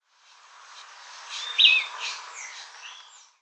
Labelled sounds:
Small-billed Elaenia (Elaenia parvirostris)
- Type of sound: song
- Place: Uberlândia, Minas Gerais, Brazil
- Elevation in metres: 850
- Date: 2017-11-20 11:00
- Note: Gallery forest of the Uberabinha River on one edge of my backyard. Mild noise reduction. High pass 500 Hz. Low pass 8.000 Hz. All timings original. Normalized